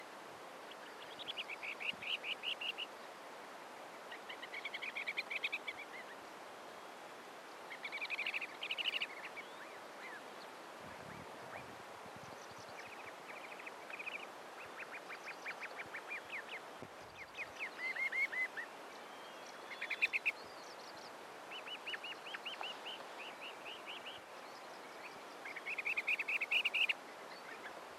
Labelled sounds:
Spike-heeled Lark (Chersomanes albofasciata)
- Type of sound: song
- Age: adult
- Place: Aberdeen Plain, Western District, Eastern Cape, South Africa
- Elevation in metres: 500
- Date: 2020-03-15 09:30
- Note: A small family group of larks were foraging and making these soft contact calls from low Karoo bushes on a large open plain in the southern Karoo in late summer